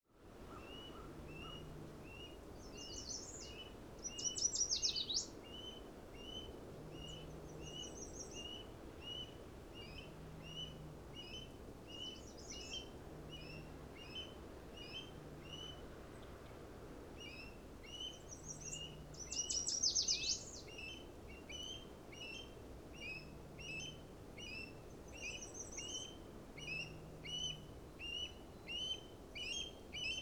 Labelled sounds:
Western Osprey (Pandion haliaetus)
- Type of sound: call
- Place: Owls Head, Nova Scotia, Canada
- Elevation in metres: 10
- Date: 2021-06-30
- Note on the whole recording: Bird recorded with an autonomous recording unit placed in forested patch near headland